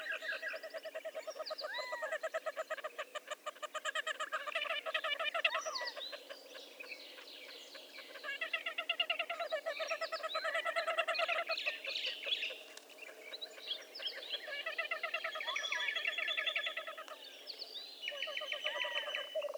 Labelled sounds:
Lesser Nighthawk (Chordeiles acutipennis)